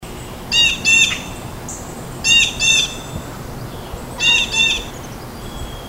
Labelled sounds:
Blue Jay (Cyanocitta cristata)
- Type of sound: song
- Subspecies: cristata
- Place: Knoxville, Tennessee, United States
- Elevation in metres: 100
- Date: 2010-05-26